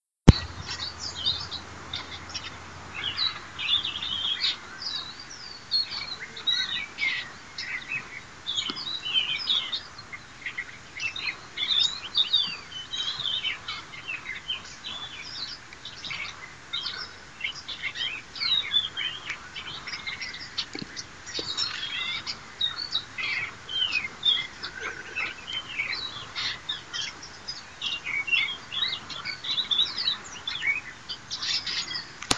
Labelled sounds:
Mocking Cliff Chat (Thamnolaea cinnamomeiventris)
- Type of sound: call
- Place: Msikaba Gorge, South Africa
- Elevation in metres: 140
- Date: 2017-05-11 09:30
- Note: Foraging on rocks Afrikaans name: Dassievoël